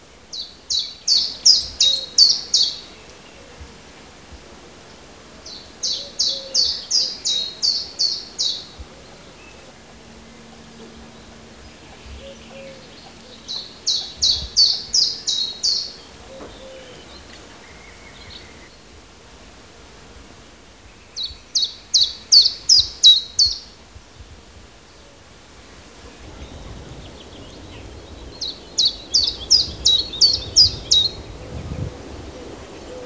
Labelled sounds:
Common Chiffchaff (Phylloscopus collybita)
- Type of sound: song
- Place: Lago di Perotto, Magliano in Toscana, Grosseto, Italy
- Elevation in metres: 80
- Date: 2004-04-10 05:00